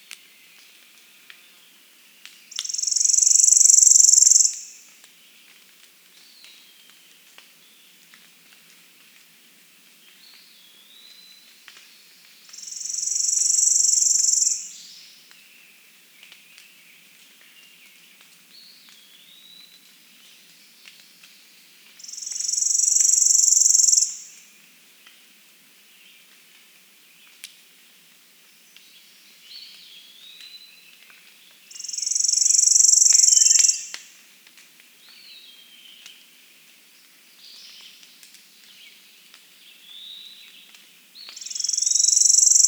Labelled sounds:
Worm-eating Warbler (Helmitheros vermivorum)
- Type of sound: song